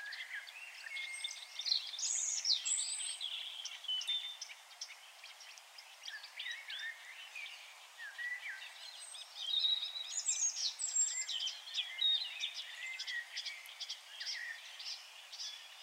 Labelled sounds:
Common Blackbird (Turdus merula)
- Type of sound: song